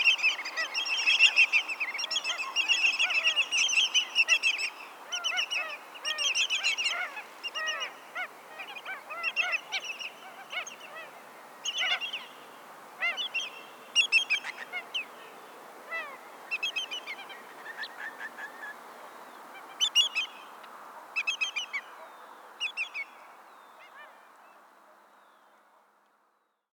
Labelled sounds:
Greater Yellowlegs (Tringa melanoleuca)